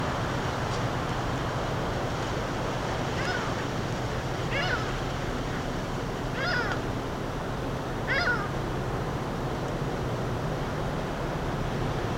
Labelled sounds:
Mediterranean Gull (Ichthyaetus melanocephalus)
- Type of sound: nocturnal flight call
- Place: Mouroux, Seine-et-Marne, Île-de-France, France
- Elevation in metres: 140
- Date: 2024-04-04 00:30